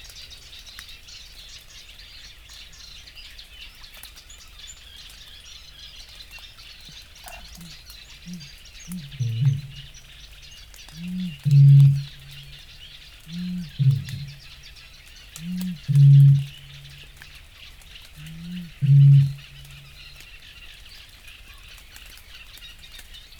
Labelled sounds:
Eurasian Bittern (Botaurus stellaris)
- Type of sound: song